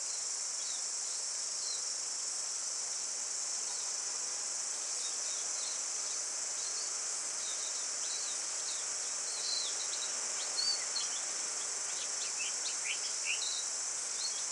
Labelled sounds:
Silvereye (Zosterops lateralis)